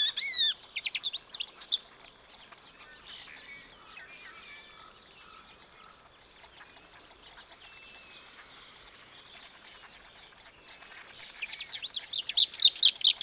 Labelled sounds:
American Goldfinch (Spinus tristis)
- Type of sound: song